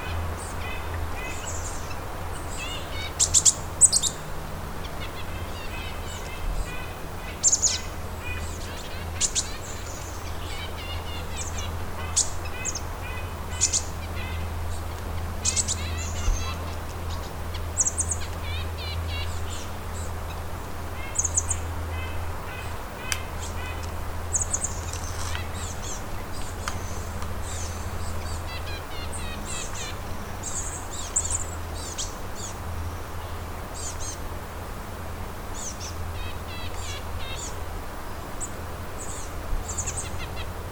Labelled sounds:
Red-breasted Nuthatch (Sitta canadensis)
- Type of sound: call